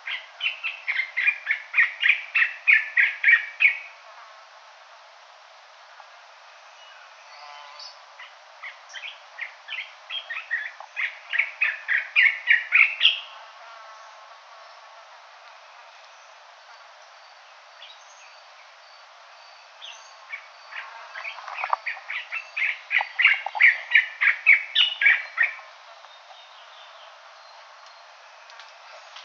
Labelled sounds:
Yellow-whiskered Greenbul (Eurillas latirostris)
- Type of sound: song